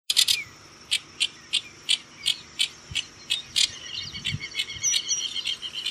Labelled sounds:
Amazon Kingfisher (Chloroceryle amazona)
- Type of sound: song
- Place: Piscicultura - Goiânia, Goiânia, Goiás, Brazil
- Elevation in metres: 700
- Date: 2017-12-08 09:05